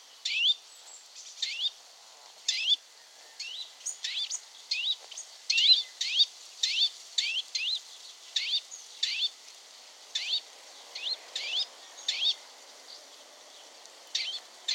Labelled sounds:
Western Bonelli's Warbler (Phylloscopus bonelli)
- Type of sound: call
- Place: Riveira do Camba, Caldesiños, Viana do Bolo, Ourense, Galicia, Spain
- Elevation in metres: 750
- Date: 2023-07-29 10:00